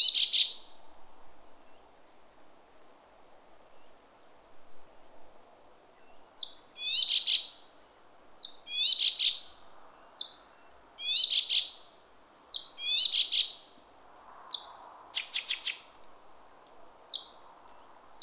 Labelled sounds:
Blyth's Reed Warbler (Acrocephalus dumetorum)